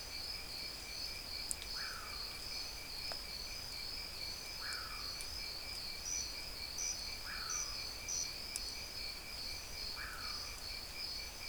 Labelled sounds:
Ocellated Poorwill (Nyctiphrynus ocellatus)
- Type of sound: song